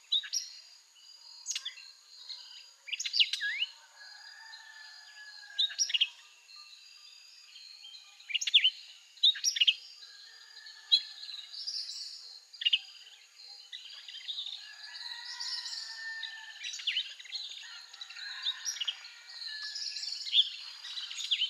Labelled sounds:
Hooded Oriole (Icterus cucullatus)
- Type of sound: dawn song